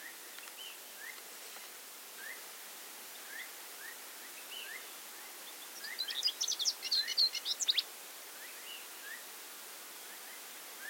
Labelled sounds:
Lawrence's Goldfinch (Spinus lawrencei)